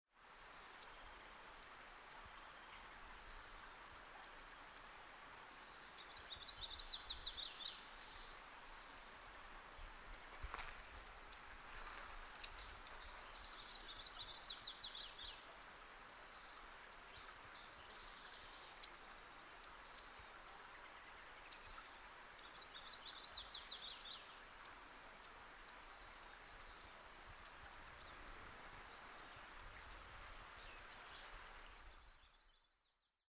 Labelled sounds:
American Bushtit (Psaltriparus minimus)
- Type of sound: call
- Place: Turkey Creek, Chiricahua Mtns, Cochise Co., Arizona, United States
- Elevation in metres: 1900
- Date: 2017-05-28 07:33
- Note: Pair foraging in alligator juniper. 10-15m from mic